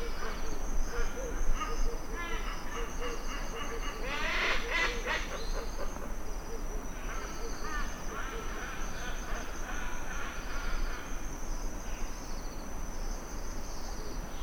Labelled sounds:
Silvery-cheeked Hornbill (Bycanistes brevis)
- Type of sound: call